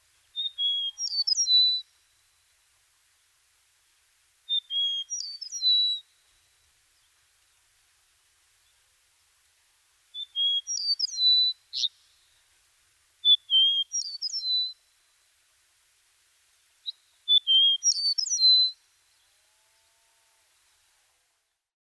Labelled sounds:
Eastern Meadowlark (Sturnella magna)